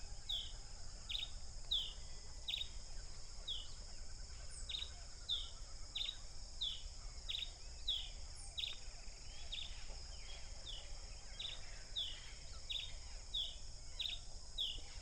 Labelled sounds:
Red-shouldered Tanager (Tachyphonus phoenicius)
- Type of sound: song